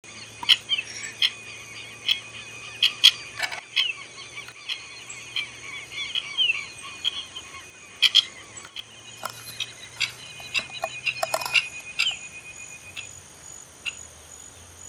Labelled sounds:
Amazon Kingfisher (Chloroceryle amazona)
- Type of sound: song
- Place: Santa Rita do Novo Destino, Goiás, Chácara Jayrson, Brazil
- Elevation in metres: 500
- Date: 2018-11-17 9:45